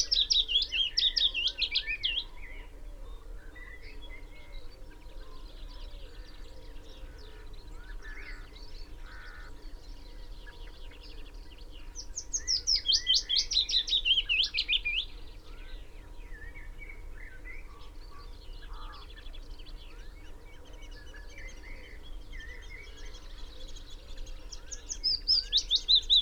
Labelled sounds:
Willow Warbler (Phylloscopus trochilus)
- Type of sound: song